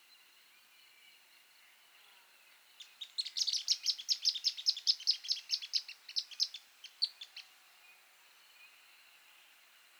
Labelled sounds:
River Tyrannulet (Serpophaga hypoleuca)
- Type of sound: duet, song
- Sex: female, male
- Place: Puerto Rico, Manuripi, Pando Department, Bolivia
- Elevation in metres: 170
- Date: 2022-09-19 09:20
- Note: Responding on their own sound recording XC760063. These birds did not respond on playback of XC 74180 or XC74181. On sandy riverbank with 1.5m tall Tessaria